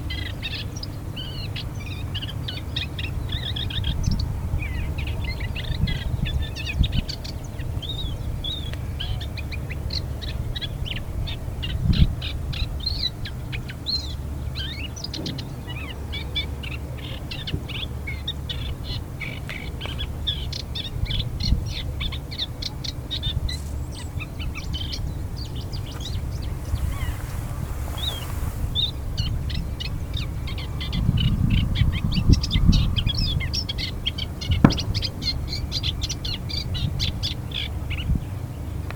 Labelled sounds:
Moustached Warbler (Acrocephalus melanopogon)
- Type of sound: song